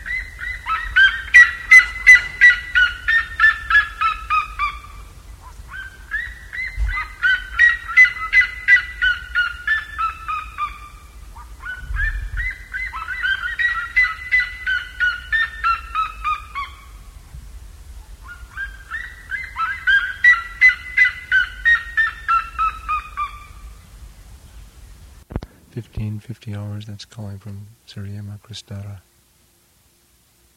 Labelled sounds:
Red-legged Seriema (Cariama cristata)
- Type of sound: call?